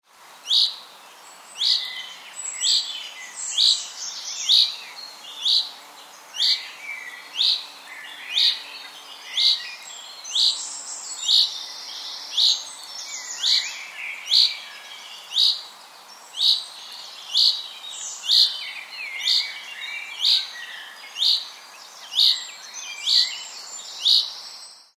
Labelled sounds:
Common Chaffinch (Fringilla coelebs)
- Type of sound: 'rain'call
- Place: De Wittenburg, Wassenaar, ZH, Netherlands
- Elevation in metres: 2
- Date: 2011-05-08 08:40
- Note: Rain-call. [52.112, 4.362]